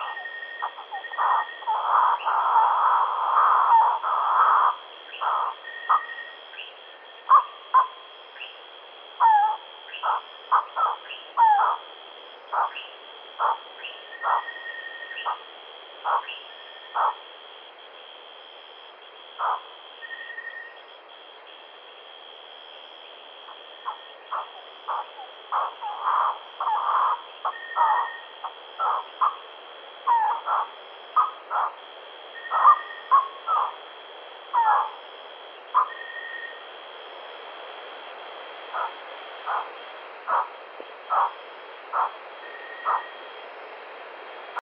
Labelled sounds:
Cebu Hawk-Owl (Ninox rumseyi)
- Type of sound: call